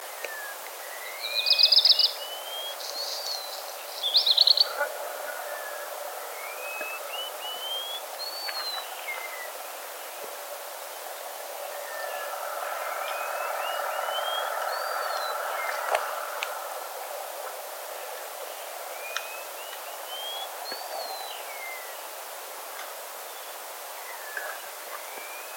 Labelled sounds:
Wallcreeper (Tichodroma muraria)
- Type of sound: song
- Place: Rüeggisberg, Seftigen, Bern, Switzerland
- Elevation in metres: 1900
- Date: 2018-05-25 10:00
- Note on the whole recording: same ind. as XC416859. Heavily amplified cut with plenty background noise, but not many recordings here on XC. The song is very infrequently heard and difficult to record